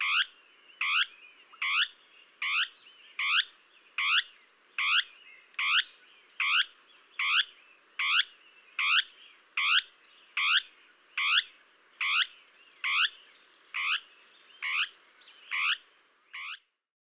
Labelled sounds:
Dusky Tapaculo (Scytalopus fuscus)
- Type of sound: song